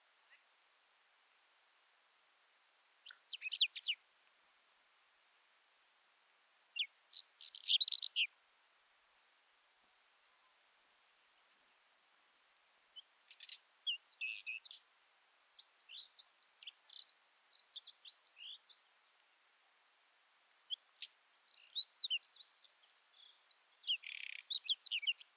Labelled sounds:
Whinchat (Saxicola rubetra)
- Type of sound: song